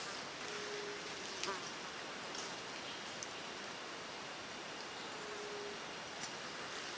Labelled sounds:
Ruddy Quail-Dove (Geotrygon montana)
- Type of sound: song
- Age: adult
- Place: Fazenda São Miguel, Itajá, Goiás, Brazil
- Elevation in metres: 550
- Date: 2023-10-19 8:55
- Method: in the hand